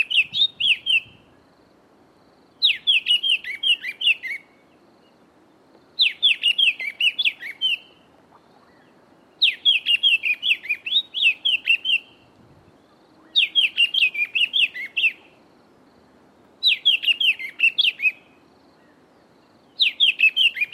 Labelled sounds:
White-browed Scrub Robin (Cercotrichas leucophrys)
- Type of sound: song